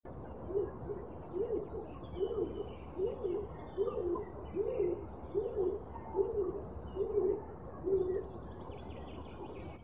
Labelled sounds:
Stock Dove (Columba oenas)
- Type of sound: song
- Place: Klokočevik, Općina Garčin, Brodsko-posavska županija, Croatia
- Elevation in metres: 150
- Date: 2021-04-30 07:30
- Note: low pass filter